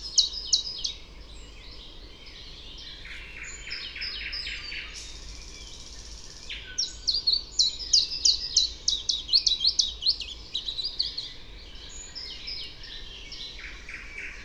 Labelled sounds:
Common Chiffchaff (Phylloscopus collybita)